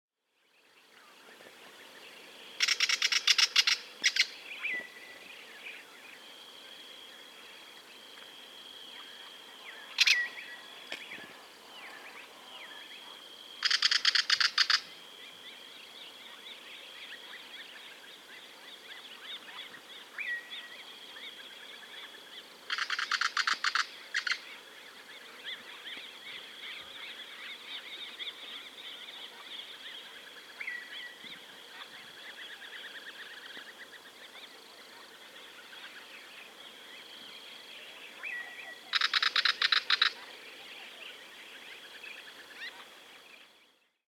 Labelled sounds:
Willie Wagtail (Rhipidura leucophrys)
- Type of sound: call
- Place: Mount Wood Homestead area, Sturt NP, New South Wales, Australia
- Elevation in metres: 130
- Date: 2020-08-27 18:00